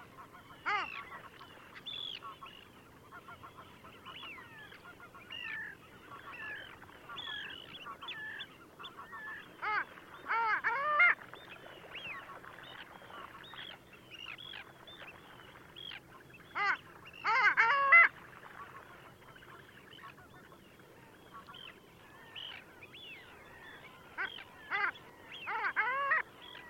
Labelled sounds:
Long-tailed Duck (Clangula hyemalis)
- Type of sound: song